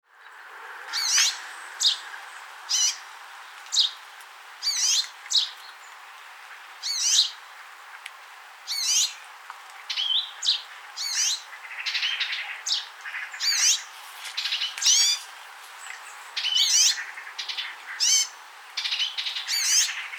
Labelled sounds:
European Serin (Serinus serinus)
- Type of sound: call
- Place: Gmina Wieczfnia Kościelna (near Łomia), mławski, mazowieckie, Poland
- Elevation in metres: 130
- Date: 2015-07-12 15:00